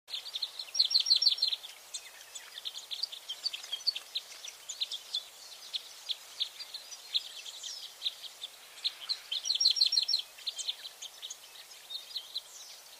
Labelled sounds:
Red Crossbill (Loxia curvirostra)
- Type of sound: call, flight call, song
- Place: refugio de la serpiente, estepa, Sevilla, Andalucía, Spain
- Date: 2015-12-21